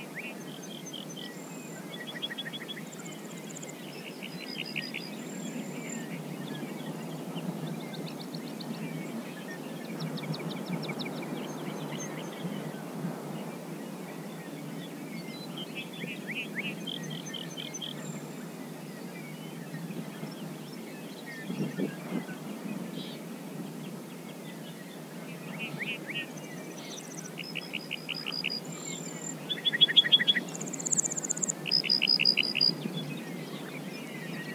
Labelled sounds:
Lark Bunting (Calamospiza melanocorys)
- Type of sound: song